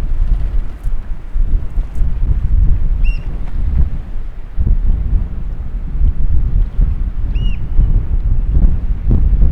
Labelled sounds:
Blackish Oystercatcher (Haematopus ater)
- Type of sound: flight call
- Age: adult
- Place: Stanley, East Falkland, United Kingdom
- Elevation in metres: 0
- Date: 2020-11-25 08:30